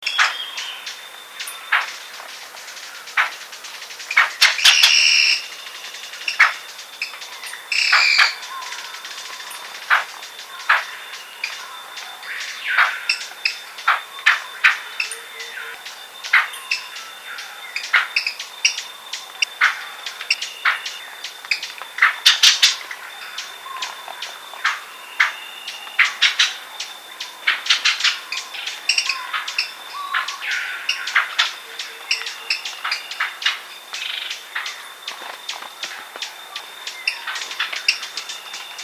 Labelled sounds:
Black-bellied Gnateater (Conopophaga melanogaster)
- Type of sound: call
- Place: Floresta Nacional de Carajás, PA, Brazil
- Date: 2009-08-15 06:30